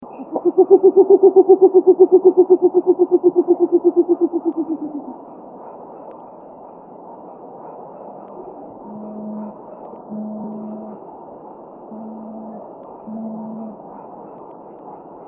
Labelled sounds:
Papuan Frogmouth (Podargus papuensis)
- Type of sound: call?
- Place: Batanta Island, Indonesia
- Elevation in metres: 40
- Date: 2009-08-04